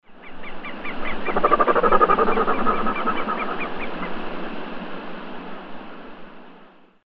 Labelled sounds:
South American Snipe (Gallinago paraguaiae)
- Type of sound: song
- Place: Banados del Indio, Rocha, Uruguay
- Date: 2004-09-19